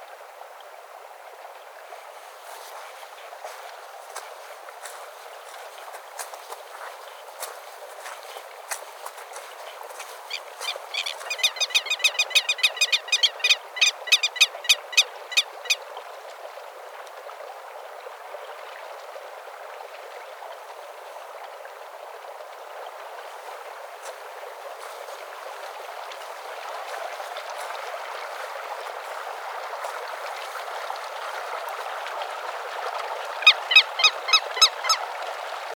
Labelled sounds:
Andean Lapwing (Vanellus resplendens)
- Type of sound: call